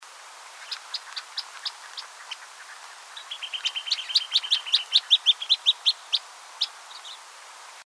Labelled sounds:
Western Rock Nuthatch (Sitta neumayer)
- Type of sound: call, duet
- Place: Qobustan, Baku, Azerbaijan
- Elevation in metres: 140
- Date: 2022-03-05 09:30